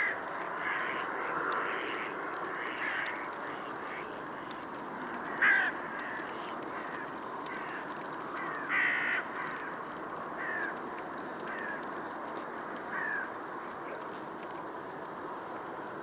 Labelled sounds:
Hooded Crow (Corvus cornix)
- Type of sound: call